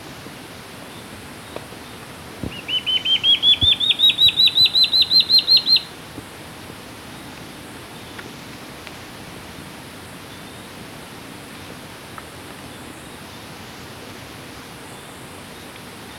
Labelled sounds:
Crescent-faced Antpitta (Grallaricula lineifrons)
- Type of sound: song